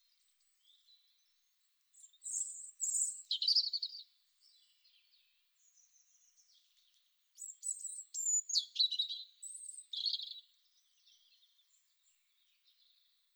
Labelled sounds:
European Robin (Erithacus rubecula)
- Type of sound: dawn song
- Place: F44 - LA-CHAPELLE-SUR-ERDRE, center, France
- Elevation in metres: 30
- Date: 2023-12-28 08:02